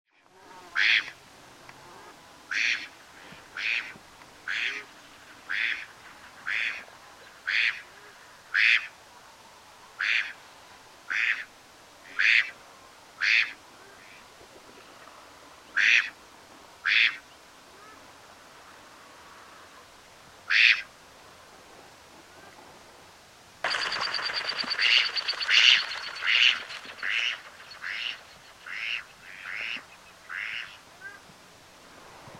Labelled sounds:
Yellow-billed Duck (Anas undulata)
- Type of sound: call
- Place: Sanetti Plateau, Bale mountains, Ethiopia
- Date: 2015-12-10 9:00